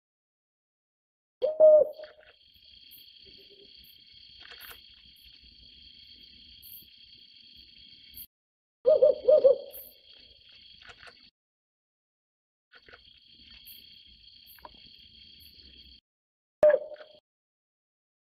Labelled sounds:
Mottled Wood Owl (Strix ocellata)
- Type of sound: call
- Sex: male
- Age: adult
- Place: Kumkotar, Surat, Gujarat, India
- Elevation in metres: 50
- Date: 2020-11-21 21:00